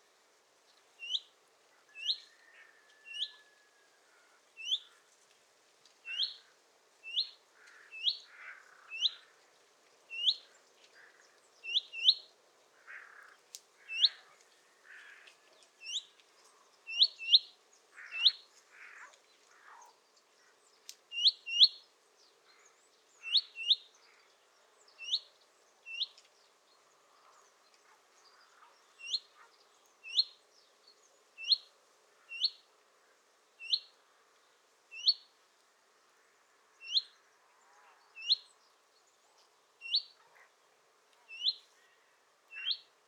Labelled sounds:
Willow Warbler (Phylloscopus trochilus)
- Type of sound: call